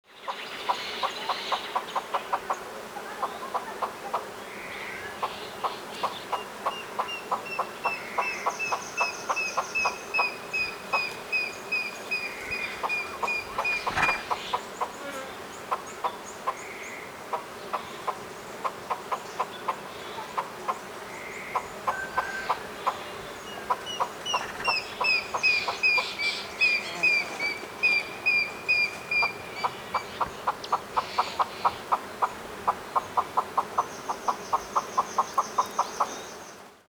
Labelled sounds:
Jackson's Hornbill (Tockus jacksoni)
- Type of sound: call
- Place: Nchorora Spring, Lake Bogoria, Kenya
- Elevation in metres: 1000
- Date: 2018-11-03 11:00
- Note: Several adults calling to each other in the top of a large Acacia